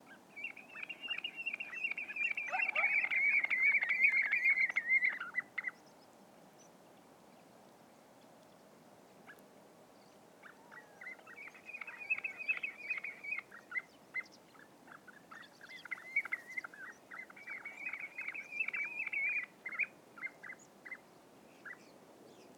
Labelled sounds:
Common Ringed Plover (Charadrius hiaticula)
- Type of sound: call
- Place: Newbiggin, Northumberland, England, United Kingdom
- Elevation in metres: 0
- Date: 2015-09-16 09:00
- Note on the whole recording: 'threat' calls from feeding birds; close, mics placed in mud on sea shore